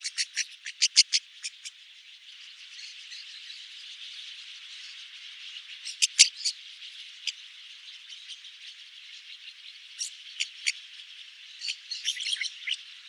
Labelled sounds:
Rosy Starling (Pastor roseus)
- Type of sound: call
- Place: Mahmudia, Județul Tulcea, Romania
- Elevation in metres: 50
- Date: 2014-06-23 18:30